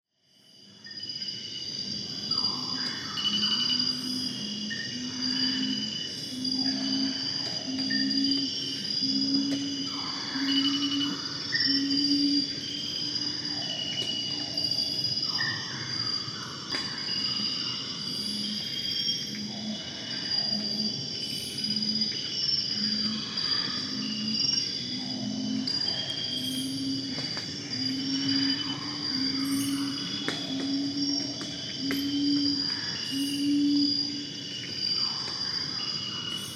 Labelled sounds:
Papuan Frogmouth (Podargus papuensis)
- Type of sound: call, song
- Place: near Malagufuk, Klasow Valley, Sorong, Papua Barat, Indonesia
- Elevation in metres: 100
- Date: 2019-08-17 05:00